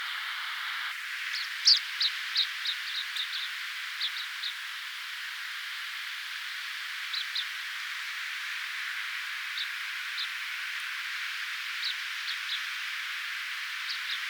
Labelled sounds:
Richard's Pipit (Anthus richardi)
- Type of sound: call
- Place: Baikal Ringing Station, Tankhoy, Irkutsk, Russian Federation
- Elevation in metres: 440
- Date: 2018-05-22 06:46
- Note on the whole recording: Volume increase and aggressive high pass using Audacity. Two birds calling